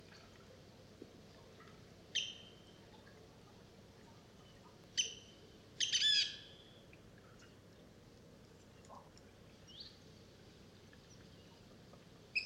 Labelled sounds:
Water Rail (Rallus aquaticus)
- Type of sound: call, song
- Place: Embassament d'Utxesa-Secà, Segrià, Catalunya, Spain
- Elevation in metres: 150
- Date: 2020-01-04 14:00
- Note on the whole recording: Atypical Calls